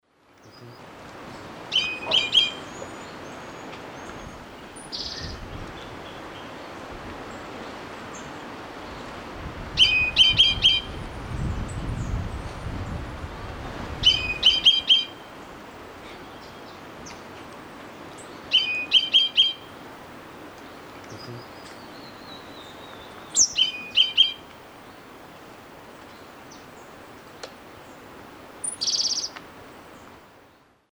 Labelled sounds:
Orange-bellied Euphonia (Euphonia xanthogaster)
- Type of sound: call
- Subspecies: brevirostris
- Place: Napo: 'Cabañas San Isidro', 1-2 km SW Cosanga, Ecuador
- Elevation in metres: 2050
- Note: Moore et al. 2013: Bird Sounds of Ecuador DVD Male attacking its reflection in a window